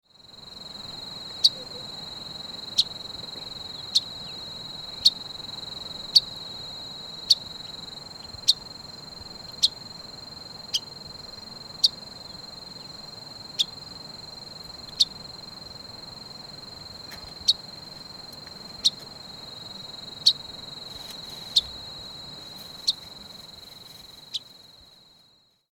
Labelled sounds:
Rufous-collared Sparrow (Zonotrichia capensis)
- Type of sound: call
- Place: cerro roraima base camp, Bolivar, Venezuela
- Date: 2010-11-22